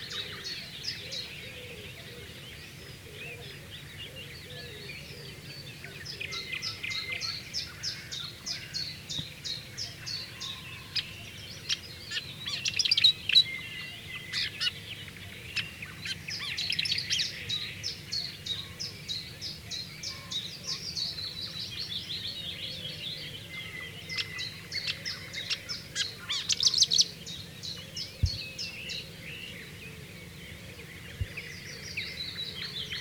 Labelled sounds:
Marsh Warbler (Acrocephalus palustris)
- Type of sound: song